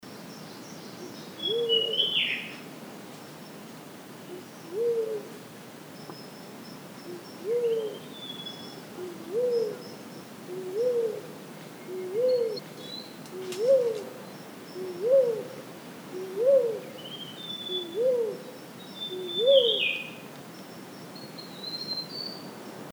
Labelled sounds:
Barred Cuckoo-Dove (Macropygia unchall)
- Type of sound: song
- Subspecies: minor
- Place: Mt Bidoup peak, Vietnam
- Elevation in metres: 2200
- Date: 2014-03-05 17:07